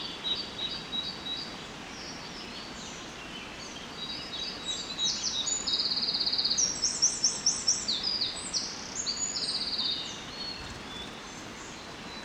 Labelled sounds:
Eurasian Wren (Troglodytes troglodytes)
- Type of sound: song